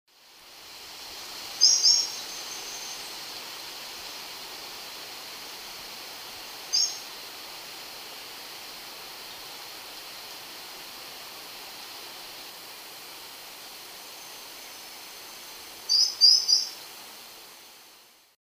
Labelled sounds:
Orange-bellied Euphonia (Euphonia xanthogaster)
- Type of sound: call
- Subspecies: quitensis
- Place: Esmeraldas: El Cristal Alto, Río Pachamama valley, Ecuador
- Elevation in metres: 1250